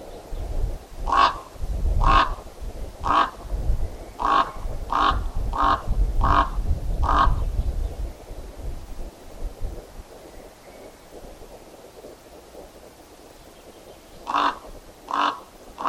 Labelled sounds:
Northern Raven (Corvus corax)
- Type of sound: call